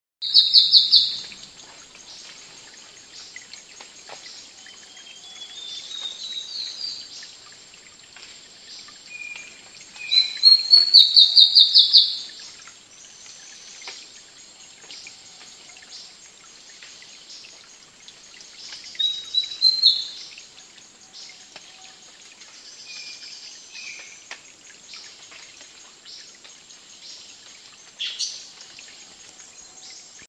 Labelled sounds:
Dull-mantled Antbird (Sipia laemosticta)
- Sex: male
- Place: Nusagandi, Panama
- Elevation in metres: 360
- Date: 2015-04-15 09:00
- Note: Playback used once, this bird started to call several minutes after the playback